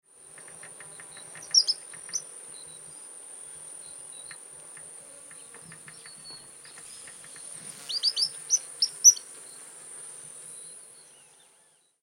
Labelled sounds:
Solitary Sandpiper (Tringa solitaria)
- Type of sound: call
- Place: Mana, rice fields, French Guiana
- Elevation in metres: 2
- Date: 2007-12-09